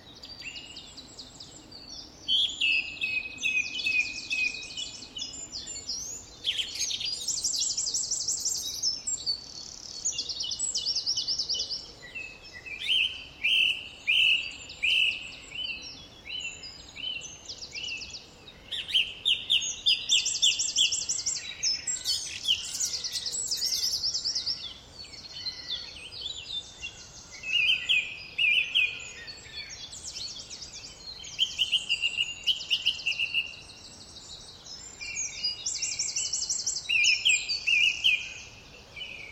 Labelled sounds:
Song Thrush (Turdus philomelos)
- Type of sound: song